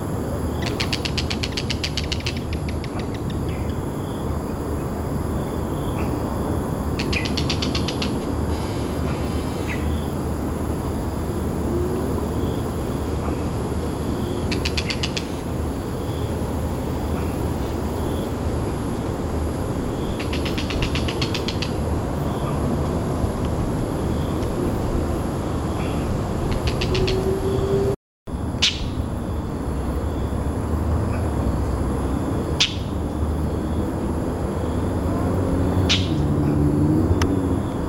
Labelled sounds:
Oriental Dollarbird (Eurystomus orientalis)
- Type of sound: call